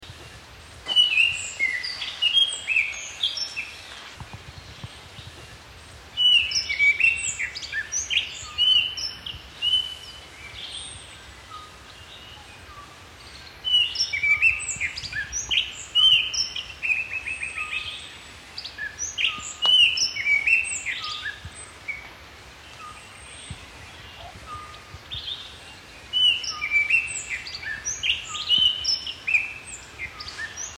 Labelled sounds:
Orange Ground Thrush (Geokichla gurneyi)
- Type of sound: song
- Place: Woodbush Forest, Limpopo, South Africa
- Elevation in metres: 1426
- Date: 2003-10-11